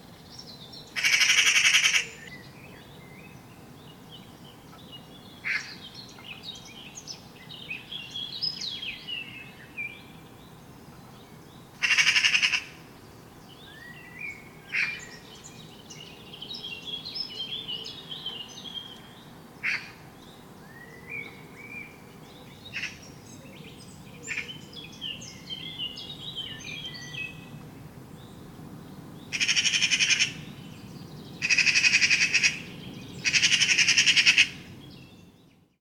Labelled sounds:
Eurasian Magpie (Pica pica)
- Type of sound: alarm call